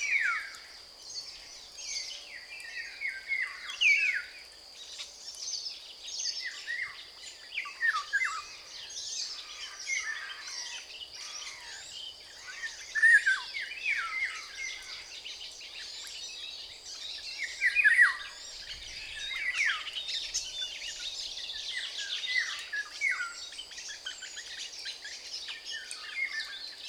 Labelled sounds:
Eurasian Golden Oriole (Oriolus oriolus)